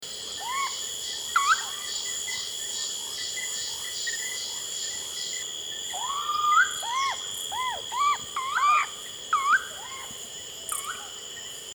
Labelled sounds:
Short-tailed Nighthawk (Lurocalis semitorquatus)
- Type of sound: call, flight call
- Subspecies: nattererii
- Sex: male, uncertain
- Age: adult
- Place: Trilha para o Capão, Lencois-BA, Bahia, Brazil
- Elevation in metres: 950
- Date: 2021-02-07 06:30